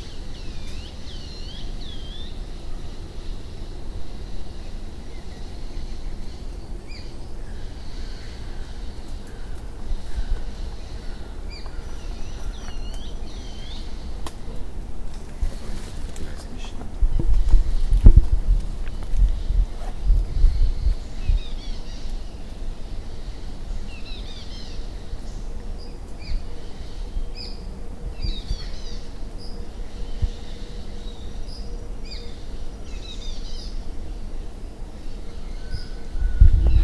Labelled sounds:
Band-tailed Antwren (Myrmotherula urosticta)